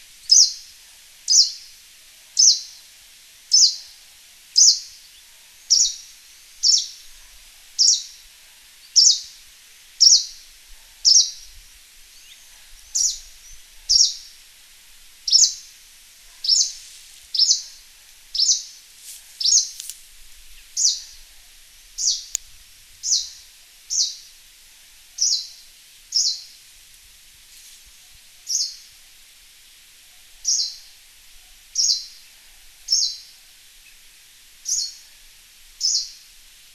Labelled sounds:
Greenish Warbler (Phylloscopus trochiloides)
- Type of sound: call
- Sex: female
- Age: adult
- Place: Lublin Governorate (near Lublin), Lublin, Lubelskie, Poland
- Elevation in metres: 200
- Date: 2020-07-18 06:30
- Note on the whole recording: low frequencies cut due to wind and city noise ..... likely a female , feeding and away from her young (juvs) ..... she kept calling this way for about 20 min , then 3 young birds flu by and stated feeding about 50-100 meters away with one singing bird I assume was an adult male ...... female stayed on the same tree for another 15 min or so ,while male was foraging with fully independent juvs